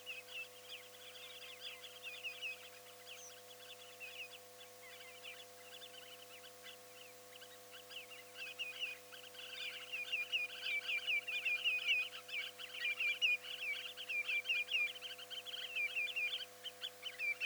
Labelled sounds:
Marsh Sandpiper (Tringa stagnatilis)
- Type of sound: nocturnal flight call
- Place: Stepnoy, Sozak, South Kazakhstan Province, Kazakhstan
- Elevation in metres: 260
- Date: 2022-04-24 00:51